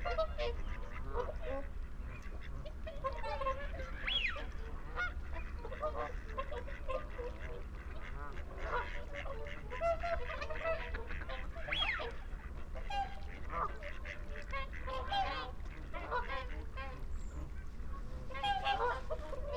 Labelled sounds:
Whooper Swan (Cygnus cygnus)